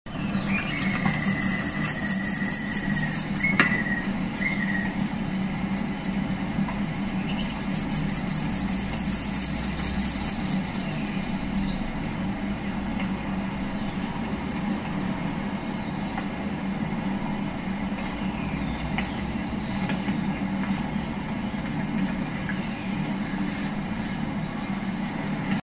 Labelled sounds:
Tanager Finch (Oreothraupis arremonops)
- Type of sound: song
- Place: Reserva Natural Mesenia - Paramillo, Colombia
- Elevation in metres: 2100
- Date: 2012-02-19 10:51